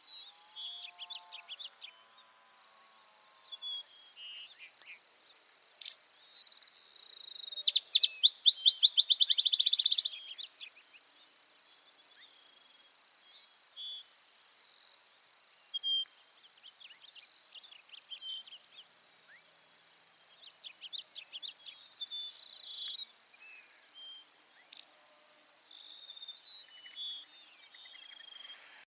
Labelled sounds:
Botteri's Sparrow (Peucaea botterii)
- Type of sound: song